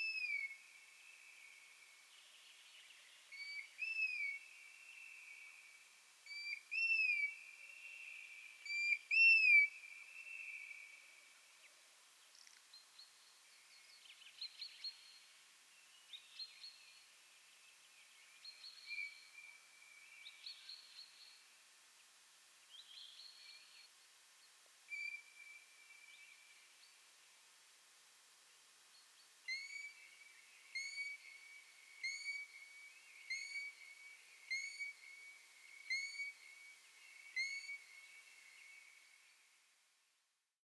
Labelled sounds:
European Golden Plover (Pluvialis apricaria)